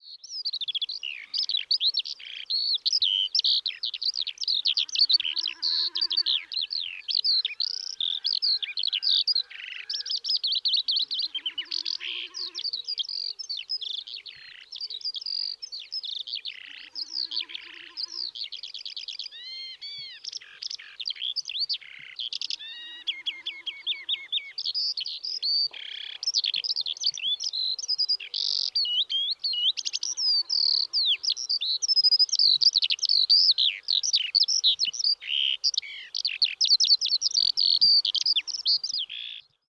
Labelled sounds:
Eurasian Skylark (Alauda arvensis)
- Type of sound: song
- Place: Sandemar, Österhaninge, Södermanland, Sweden
- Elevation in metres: 0
- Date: 2020-03-28 06:18
- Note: Recorded: General observations: Wet pastures next to a sea bay. Skylark in song flight. Other distinguishable species: Sound classification and description: Svensson, Mullarney and Zetterström, 2009, Collins Bird Guide, Second Edition, HarperCollinsPublishers Recording equipment: Dodotronic Hi-sound Stereo AOL Parabolic Microphone, Zoom H5 Recorder